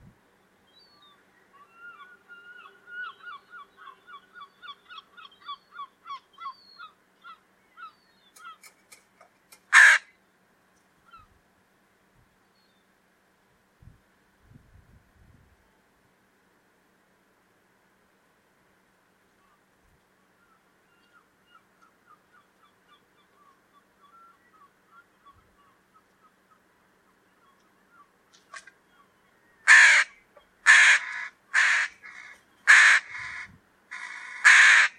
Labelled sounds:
Hooded Crow (Corvus cornix)